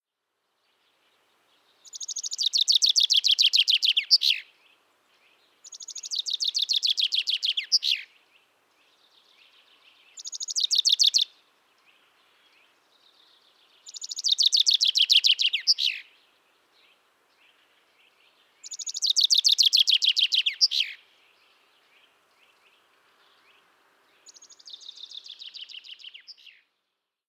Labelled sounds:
Common Chaffinch (Fringilla coelebs)
- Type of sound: song
- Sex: male
- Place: Tartu, Tartu linn, Tartu maakond, Estonia
- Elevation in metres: 70
- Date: 2022-04-15 08:30